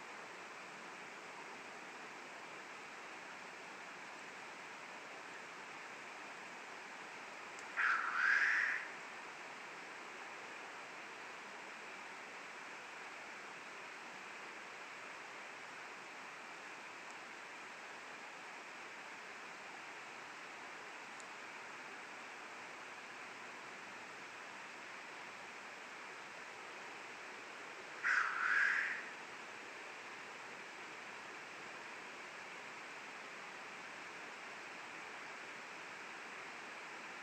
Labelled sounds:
Black Grouse (Lyrurus tetrix)
- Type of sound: song